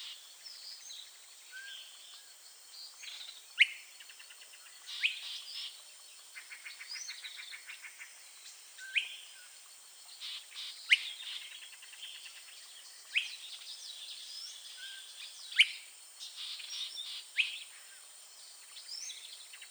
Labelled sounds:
Brown-crested Flycatcher (Myiarchus tyrannulus)